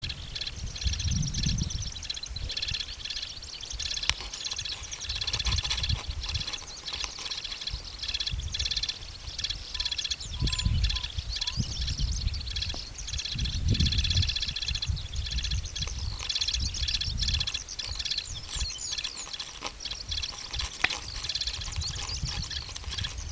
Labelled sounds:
Marsh Grassbird (Helopsaltes pryeri)
- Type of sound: alarm call, song
- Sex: female, male
- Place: Khasanskiy rayon, Primorskiy kray, Russian Federation
- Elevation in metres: 0
- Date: 2015-06-21 08:30